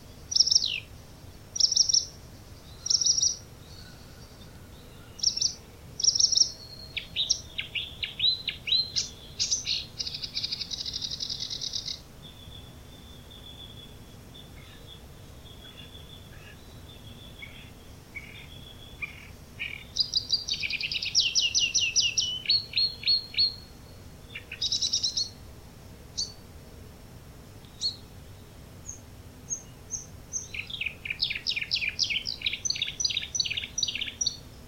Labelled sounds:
Marsh Warbler (Acrocephalus palustris)
- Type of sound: song